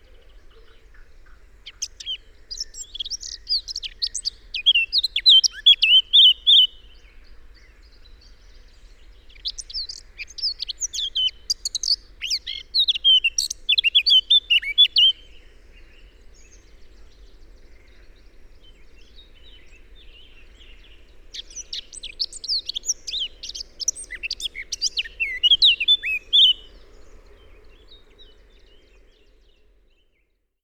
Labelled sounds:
Eurasian Blackcap (Sylvia atricapilla)
- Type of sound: song